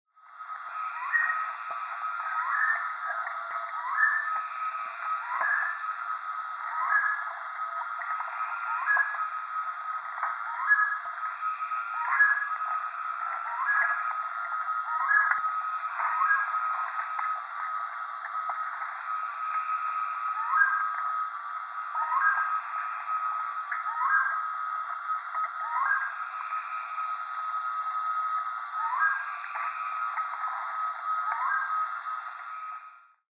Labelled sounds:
Gould's Frogmouth (Batrachostomus stellatus)